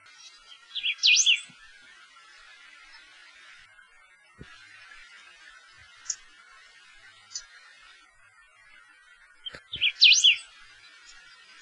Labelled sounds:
Golden-billed Saltator (Saltator aurantiirostris)
- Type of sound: song
- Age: adult
- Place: Quebrada Las Higueritas, San Luis, Argentina
- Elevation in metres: 650
- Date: 1998-07-11 07:30
- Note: Two songs of a perched saltator. Found in native woodland